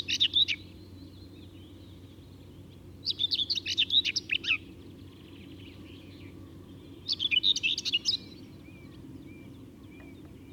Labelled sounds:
Common Whitethroat (Curruca communis)
- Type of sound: song